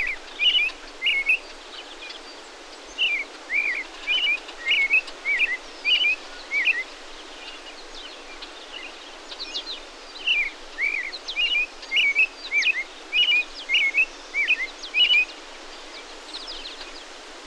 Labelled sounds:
American Robin (Turdus migratorius)